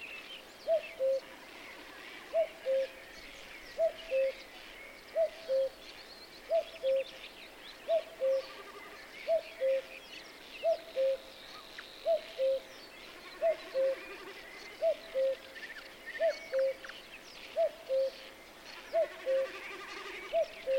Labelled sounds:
Common Cuckoo (Cuculus canorus)
- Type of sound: song